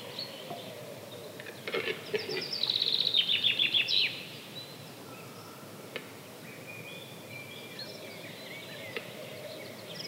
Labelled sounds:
Western Capercaillie (Tetrao urogallus)
- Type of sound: call